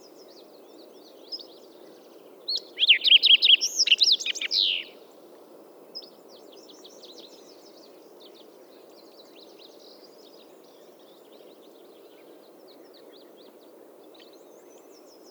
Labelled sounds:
Thick-billed Fox Sparrow (Passerella megarhyncha)
- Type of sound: song